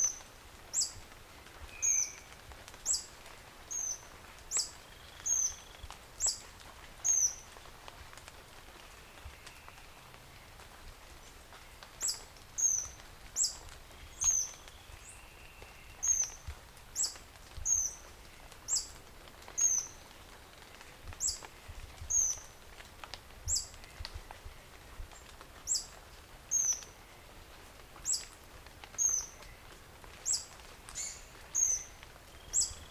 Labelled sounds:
Scale-throated Hermit (Phaethornis eurynome)
- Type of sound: song